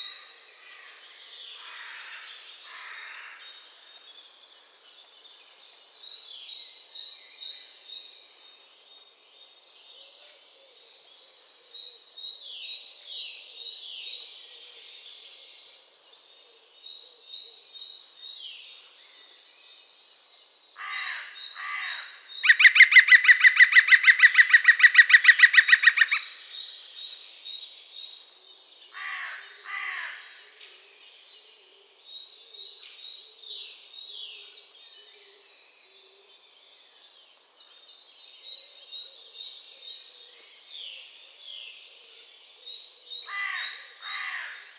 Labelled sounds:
European Green Woodpecker (Picus viridis)
- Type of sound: song